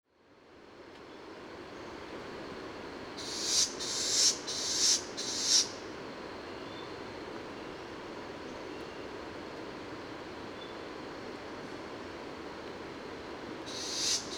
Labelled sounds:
Rufous-naped Bellbird (Aleadryas rufinucha)
- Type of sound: alarm call
- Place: Arfak Mountains, Vogelkop, Papua, Indonesia
- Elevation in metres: 1400
- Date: 2014-12-24 06:15
- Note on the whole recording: Rushing water in the background